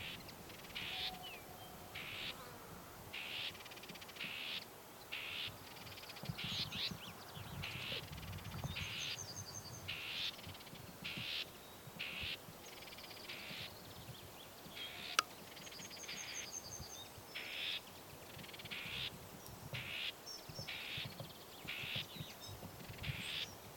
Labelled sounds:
Melodious Warbler (Hippolais polyglotta)
- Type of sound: call